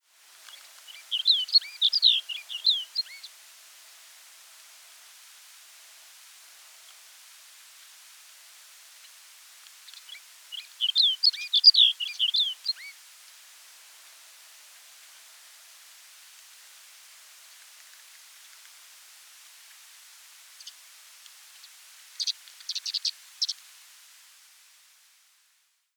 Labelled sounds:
Snow Bunting (Plectrophenax nivalis)
- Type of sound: song
- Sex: male
- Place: Sorsele, Västerbottens län, Sweden
- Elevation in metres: 1100
- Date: 2016-06-15 14:00